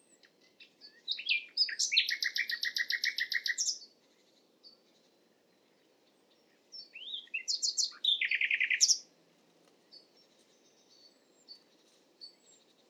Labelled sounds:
Common Nightingale (Luscinia megarhynchos)
- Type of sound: song